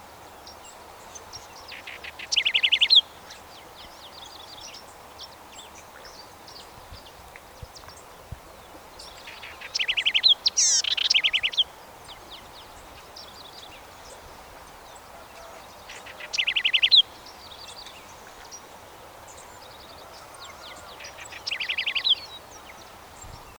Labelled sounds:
House Wren (Troglodytes aedon)
- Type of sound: song